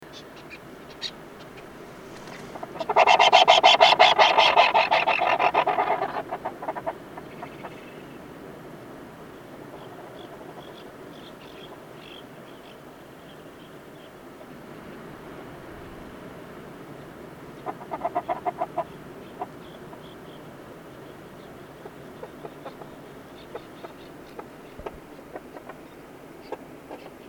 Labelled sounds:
Least Auklet (Aethia pusilla)
- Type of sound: call
- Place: St. Paul Island, Pribilof's, Alaska, United States
- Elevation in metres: 100
- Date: 2015-05-25 09:33
- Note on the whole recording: Calling from inside burrow